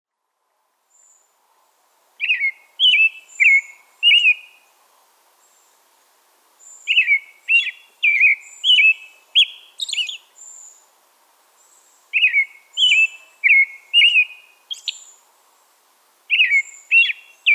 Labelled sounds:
American Robin (Turdus migratorius)
- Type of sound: call, song
- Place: Montmagny, Québec, Canada
- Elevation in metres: 0
- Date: 2015-06-28 08:35
- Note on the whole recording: Singing from the top of a large exposed tree. Habitat: mature mixed forest, garden, secondary deciduous forest